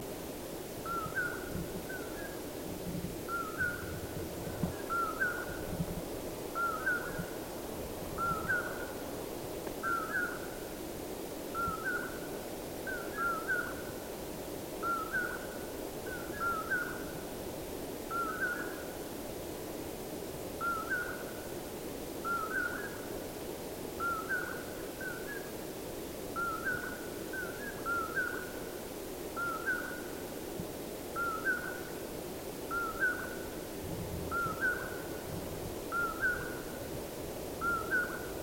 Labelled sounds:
Common Poorwill (Phalaenoptilus nuttallii)
- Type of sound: call
- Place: Angeles Crest Highway mile 60.7, San Gabriel Mountains, Los Angeles County, California, United States
- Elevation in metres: 2100
- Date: 2014-04-11 21:25
- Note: Natural vocalizations by two common poorwills. Habitat: mixed montane chaparral, Jeffrey pines, white firs, and sugar pines on a north-facing slope. Temperature: about 8 deg C. Equipment: Olympus LS-10S with a Telinga 22 inch paraboloid and a Sennheiser ME62 microphone